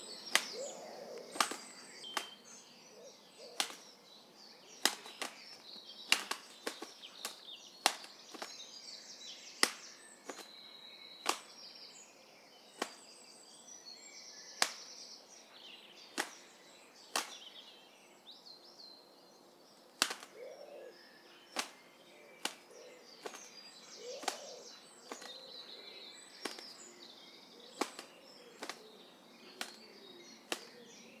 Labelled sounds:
Common Wood Pigeon (Columba palumbus)
- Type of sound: wing clapping
- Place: Basildon District (near Billericay), Essex, England, United Kingdom
- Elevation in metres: 60
- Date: 2015-05-10 07:00
- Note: Two birds in a tree - not sure whether mating or fighting!